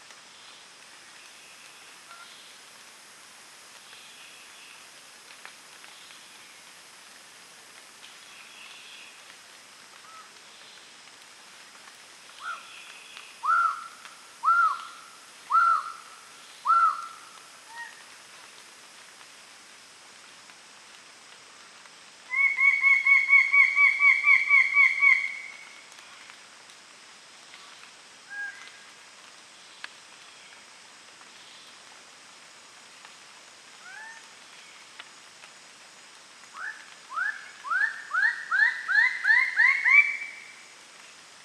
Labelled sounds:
Lesser Bird-of-paradise (Paradisaea minor)
- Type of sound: song